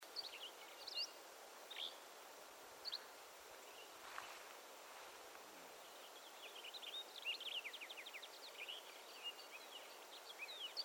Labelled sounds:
American Dusky Flycatcher (Empidonax oberholseri)
- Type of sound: song
- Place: Glass Mountain, Mono, California, United States
- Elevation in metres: 2600
- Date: 1995-07-03 06:00